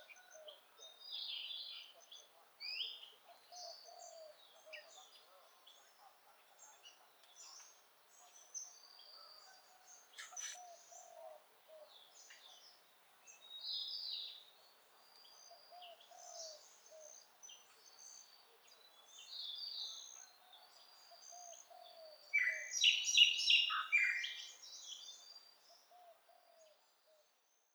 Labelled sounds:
Lesser Racket-tailed Drongo (Dicrurus remifer)
- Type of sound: song